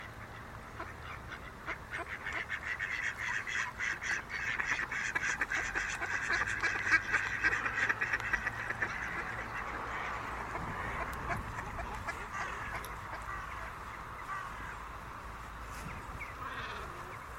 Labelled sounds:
Mallard (Anas platyrhynchos)
- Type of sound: call
- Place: Genneper Parken, Eindhoven, Noord-Brabant, Netherlands
- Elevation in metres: 20
- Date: 2021-09-22 10:05